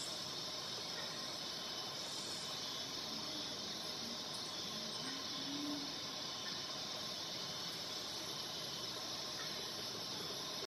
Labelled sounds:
Nocturnal Curassow (Nothocrax urumutum)
- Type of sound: song